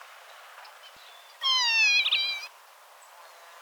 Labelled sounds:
Northern Lapwing (Vanellus vanellus)
- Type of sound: call
- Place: Grosseto, Provincia di Grosseto, Toscana, Italy
- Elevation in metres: 0
- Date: 2009-11-01 16:00